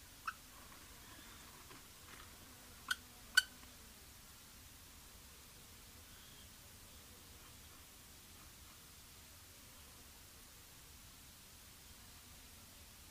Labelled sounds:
Common Kestrel (Falco tinnunculus)